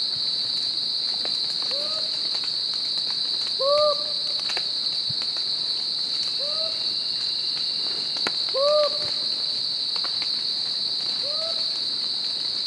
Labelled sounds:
Little Sumba Hawk-Owl (Ninox sumbaensis)